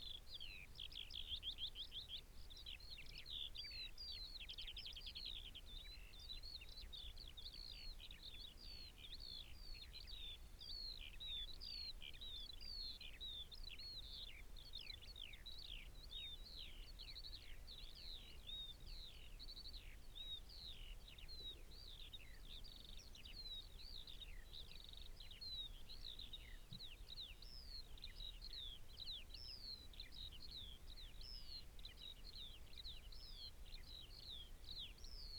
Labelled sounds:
Eurasian Skylark (Alauda arvensis)
- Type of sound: song